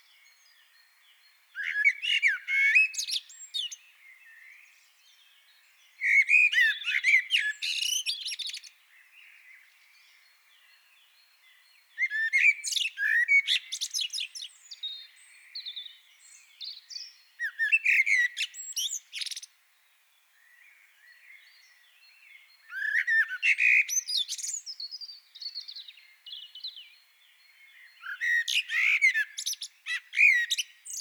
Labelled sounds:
Common Blackbird (Turdus merula)
- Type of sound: dawn song